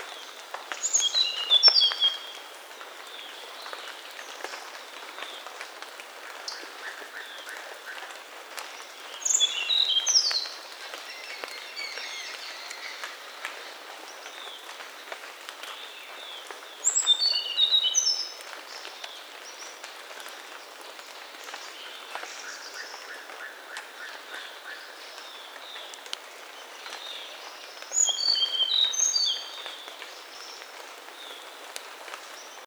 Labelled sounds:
Tickell's Blue Flycatcher (Cyornis tickelliae)
- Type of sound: song